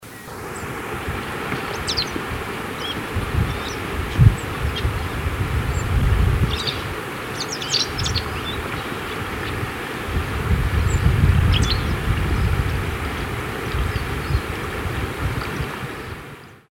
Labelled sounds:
Giant Conebill (Conirostrum binghami)
- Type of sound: call, song
- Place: Azuay: Cajas Plateau, Ecuador
- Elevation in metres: 3900
- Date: 1997-01-29 09:30